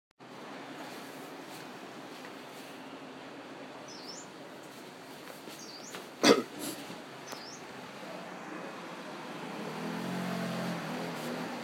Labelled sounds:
Yellow-browed Warbler (Phylloscopus inornatus)
- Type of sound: call
- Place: Rome (near Roma), Città Metropolitana di Roma, Lazio, Italy
- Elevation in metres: 20
- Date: 2016-10-27 17:30